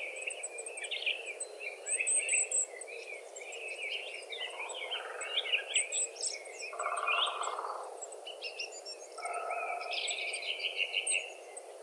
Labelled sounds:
Goldcrest (Regulus regulus)
- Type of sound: call